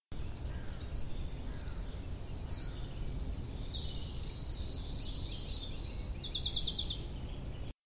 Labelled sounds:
Western Bonelli's Warbler (Phylloscopus bonelli)
- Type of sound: song
- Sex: male
- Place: Tübingen (near Mössingen), Tübingen, Baden-Württemberg, Germany
- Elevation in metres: 800
- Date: 2014-05-22 09:00
- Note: Wood Warbler singing first then Bonelli´s. For comparison